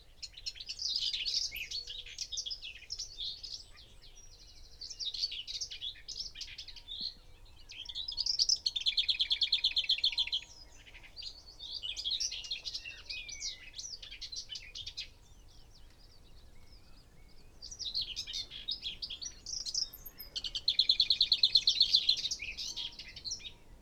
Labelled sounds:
Lesser Whitethroat (Curruca curruca)
- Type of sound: song